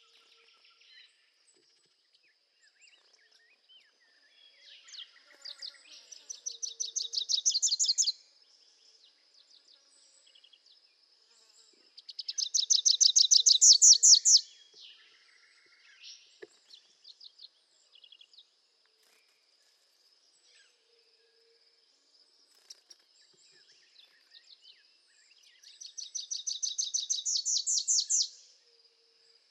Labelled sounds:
Rufous-capped Warbler (Basileuterus rufifrons)
- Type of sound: song